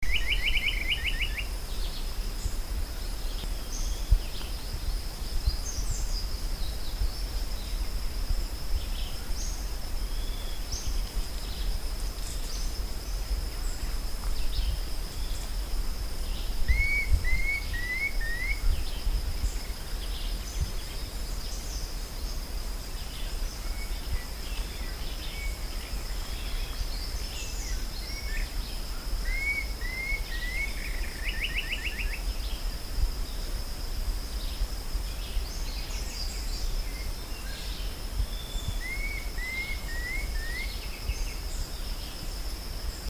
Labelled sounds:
Planalto Tyrannulet (Phyllomyias fasciatus)
- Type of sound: song
- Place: Angelina, Santa Catarina, Brazil
- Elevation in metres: 830
- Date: 2010-01-27 12:05